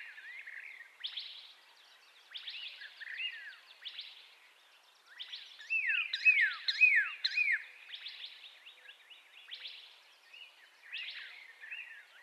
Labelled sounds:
Pyrrhuloxia (Cardinalis sinuatus)
- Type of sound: song